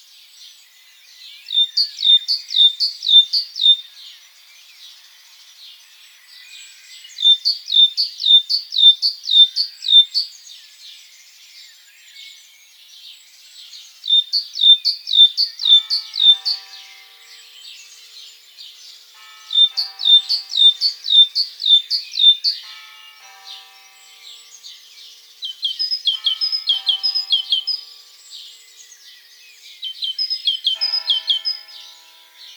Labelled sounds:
Great Tit (Parus major)
- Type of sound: song